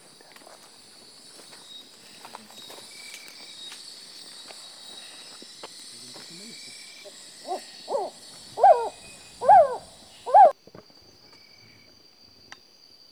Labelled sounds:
Mottled Owl (Strix virgata)
- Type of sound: song